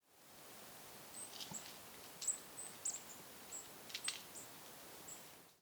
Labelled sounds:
Marsh Tit (Poecile palustris)
- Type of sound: call, flight call, high pitched contact call
- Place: Bludesch (near Schnifis), Feldkirch District, Vorarlberg, Austria
- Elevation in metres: 650
- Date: 2021-11-28 10:00
- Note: mixed species flock in mixed coniferous-deciduous forest, focus on Marsh Tit